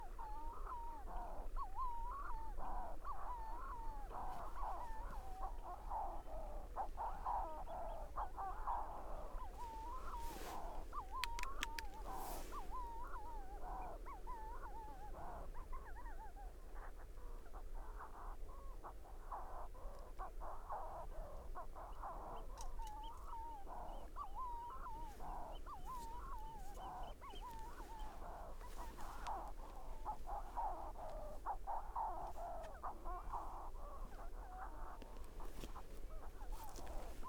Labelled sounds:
Manx Shearwater (Puffinus puffinus)
- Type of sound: song
- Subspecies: puffinus
- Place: Marloes and St. Brides, Pembrokeshire, Wales, United Kingdom
- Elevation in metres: 30
- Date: 2016-05-16 23:44